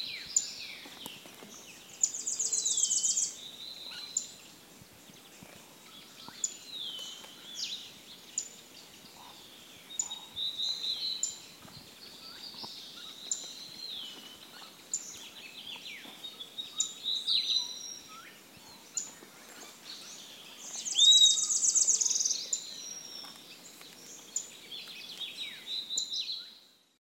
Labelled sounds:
Tropical Parula (Setophaga pitiayumi)
- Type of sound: song